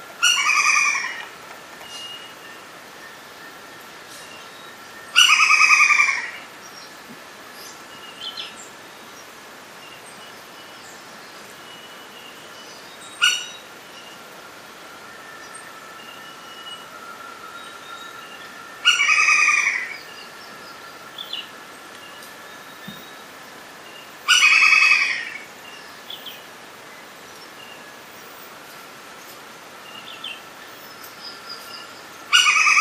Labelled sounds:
Lineated Woodpecker (Dryocopus lineatus)
- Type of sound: call, song
- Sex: male
- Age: adult
- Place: Reserva Biológica de Pedra Talhada, Quebrangulo, Alagoas, Brazil
- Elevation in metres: 600
- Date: 2022-01-10 11:58